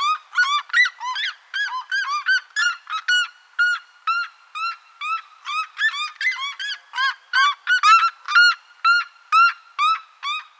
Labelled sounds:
Red-legged Seriema (Cariama cristata)
- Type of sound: song